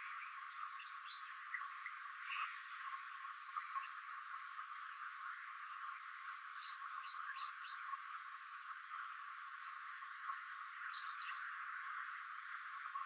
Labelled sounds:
Hawfinch (Coccothraustes coccothraustes)